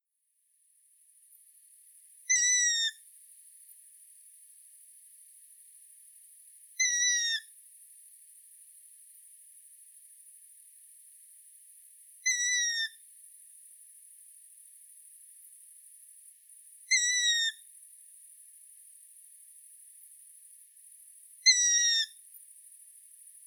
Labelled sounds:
Long-eared Owl (Asio otus)
- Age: juvenile
- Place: Lurcy-Lévis, Allier, Auvergne, France
- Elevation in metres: 260
- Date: 2015-07-22 00:02